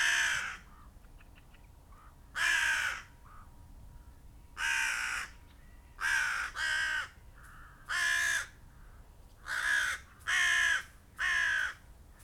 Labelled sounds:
Carrion Crow (Corvus corone)